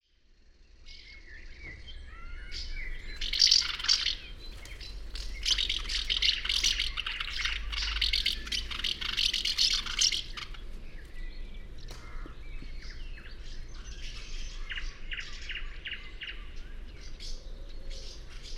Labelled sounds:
Common House Martin (Delichon urbicum)
- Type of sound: call
- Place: Sturehovs slott, Botkyrka, Sweden
- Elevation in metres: 10
- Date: 2020-05-27 11:00